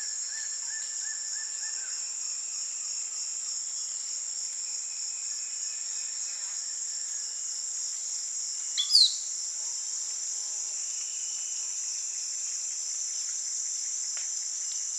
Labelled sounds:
Striolated Manakin (Machaeropterus striolatus)
- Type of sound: song